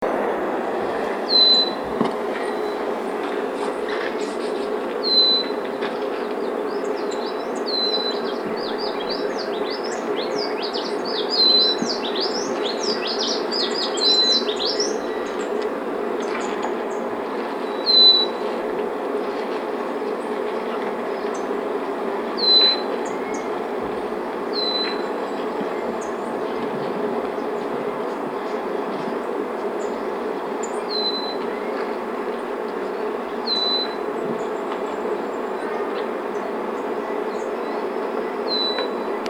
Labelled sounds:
Chestnut-breasted Chlorophonia (Chlorophonia pyrrhophrys)
- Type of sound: song
- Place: Reserva Tapichalaca, Zamora-Chinchipe, Ecuador
- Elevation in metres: 2500
- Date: 2000-11-07 09:00